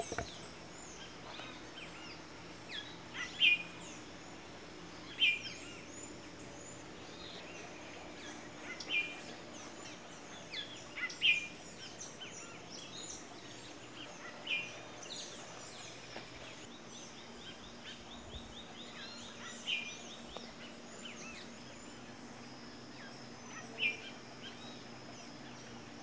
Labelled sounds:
Olivaceous Saltator (Saltator olivascens)
- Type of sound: song
- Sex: male
- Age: adult
- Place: El Retiro; Sanare, Muncipio Autónomo Silva, Falcón, Venezuela
- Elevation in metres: 40
- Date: 2023-04-24 07:00